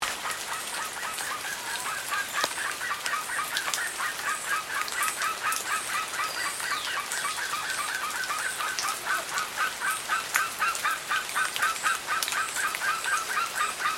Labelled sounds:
Andean Guan (Penelope montagnii)
- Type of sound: call
- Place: Hosteria Papallacta Termales, Quijos, Napo, Ecuador
- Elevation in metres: 3300
- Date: 2021-12-14 09:30
- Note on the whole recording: About 20m away in montane tropical forest